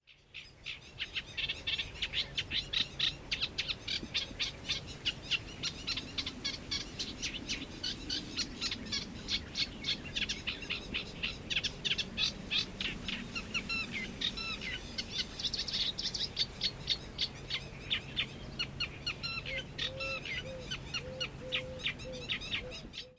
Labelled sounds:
Eurasian Reed Warbler (Acrocephalus scirpaceus)
- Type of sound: song
- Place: Al Wathba Wetland Reserve, United Arab Emirates
- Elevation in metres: 20
- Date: 2018-05-05 18:30